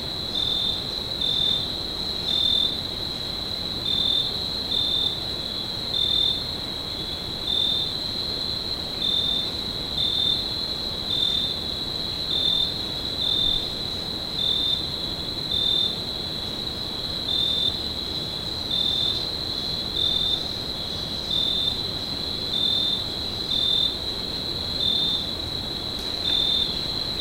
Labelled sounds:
Wattled Guan (Aburria aburri)
- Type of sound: song